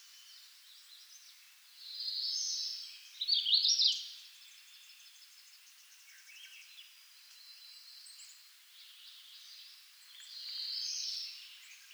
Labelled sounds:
Magnolia Warbler (Setophaga magnolia)
- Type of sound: song